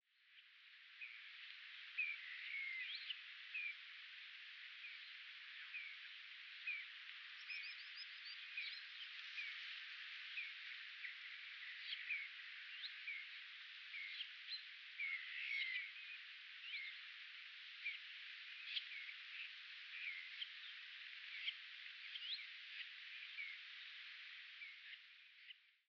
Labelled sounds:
Eurasian Dotterel (Charadrius morinellus)
- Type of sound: flight call
- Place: Burgh-Haamstede, Schouwen-Duiveland, Zeeland, Netherlands
- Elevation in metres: 10
- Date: 2023-08-18 08:33